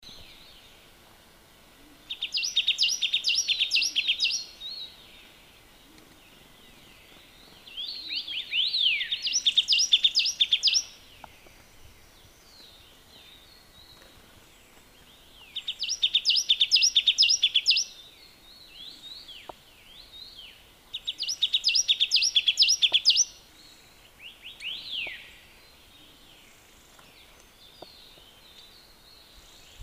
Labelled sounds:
Yellow Tit (Machlolophus holsti)
- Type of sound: song
- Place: Dasyeushan Forest Reserve, Taiwan
- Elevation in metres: 1900
- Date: 2009-04-24 07:00